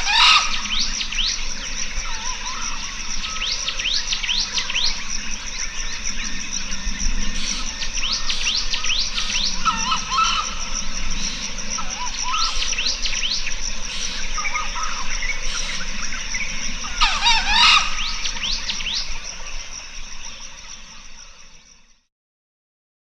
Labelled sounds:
Green Junglefowl (Gallus varius)
- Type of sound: song